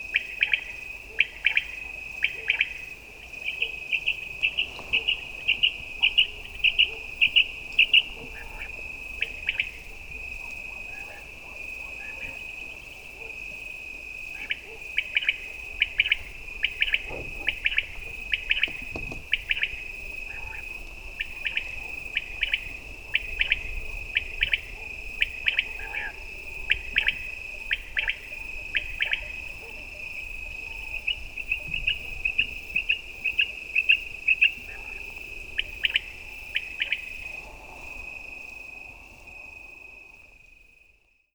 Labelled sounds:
Common Quail (Coturnix coturnix)